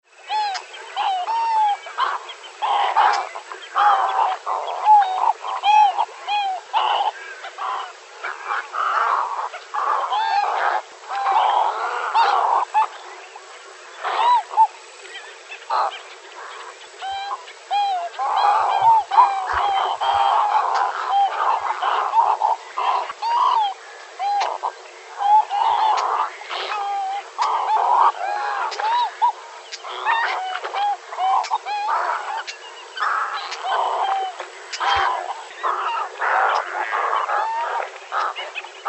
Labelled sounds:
Snowy Egret (Egretta thula)
- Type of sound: call
- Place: Saladillo, Buenos Aires, Argentina